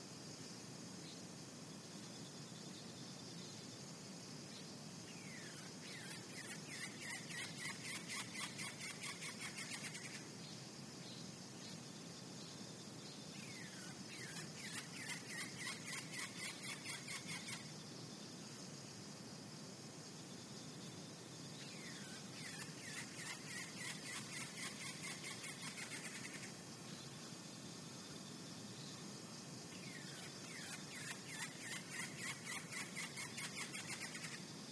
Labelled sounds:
Common Paradise Kingfisher (Tanysiptera galatea)
- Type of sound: song